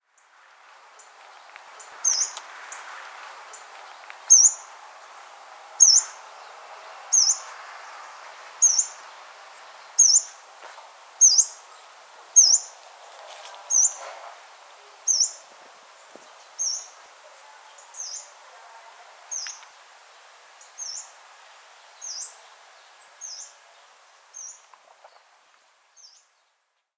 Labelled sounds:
Yellow-browed Warbler (Phylloscopus inornatus)
- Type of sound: call
- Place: Linosa, Italy
- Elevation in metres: 40
- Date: 2014-10-29 16:00